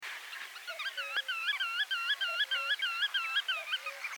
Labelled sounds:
Black-tailed Godwit (Limosa limosa)
- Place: Dwingelderveld, Drenthe, Netherlands
- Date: 2009-05-07